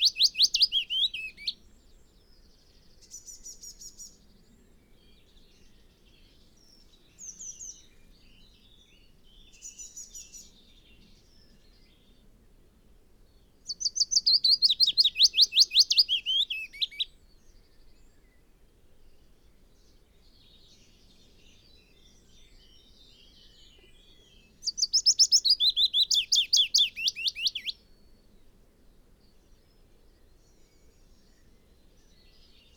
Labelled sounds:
Willow Warbler (Phylloscopus trochilus)
- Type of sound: song